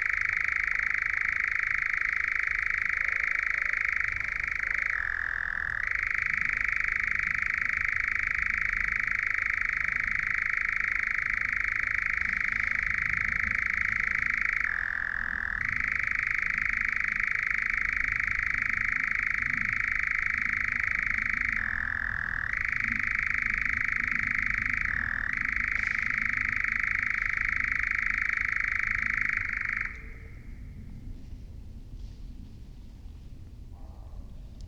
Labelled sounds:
European Nightjar (Caprimulgus europaeus)
- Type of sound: song